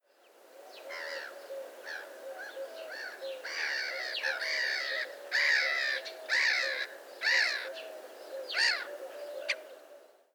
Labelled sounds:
Black-headed Gull (Chroicocephalus ridibundus)
- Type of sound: flight call
- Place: Tychy Hetmańska (near Tychy), Tychy, śląskie, Poland
- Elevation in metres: 260
- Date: 2020-03-15 06:03